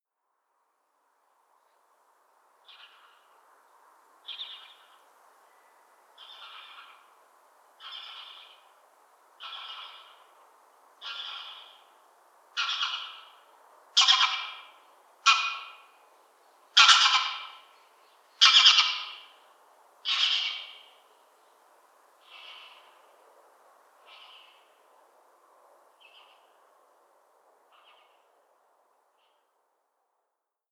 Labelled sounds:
Greylag Goose (Anser anser)
- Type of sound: flight call
- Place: Arnhem, Arnhem, Gelderland, Netherlands
- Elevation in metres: 10
- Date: 2019-02-12 23:51